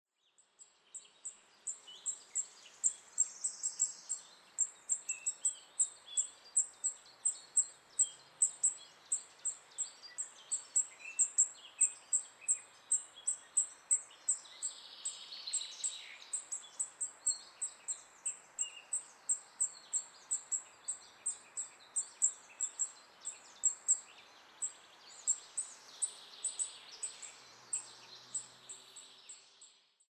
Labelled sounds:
Hawfinch (Coccothraustes coccothraustes)
- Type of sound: song
- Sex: male
- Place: Zwierzyniecki Forest Nature Reserve, Białystok, Podlaskie Voivodeship, Poland
- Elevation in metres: 160
- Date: 2016-05-02 09:30
- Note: habitat: temperate deciduous forest